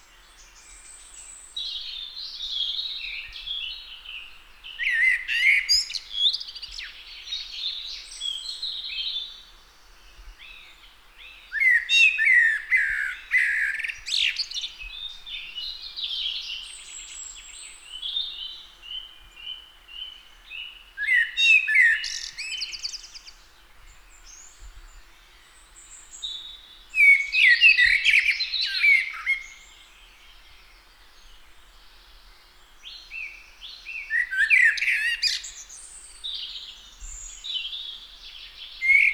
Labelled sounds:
Common Blackbird (Turdus merula)
- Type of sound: song